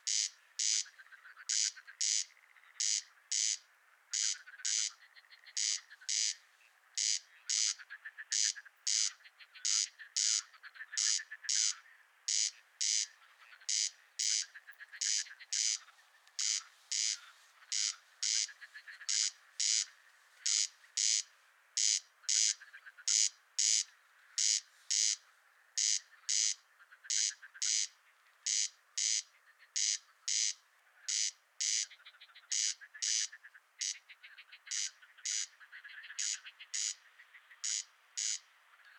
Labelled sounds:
Corn Crake (Crex crex)
- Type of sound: song